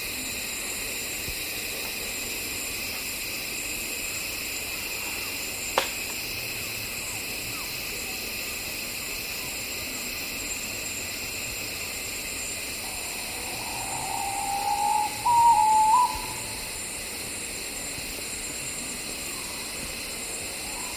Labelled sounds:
Papuan Pitta (Erythropitta macklotii)
- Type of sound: song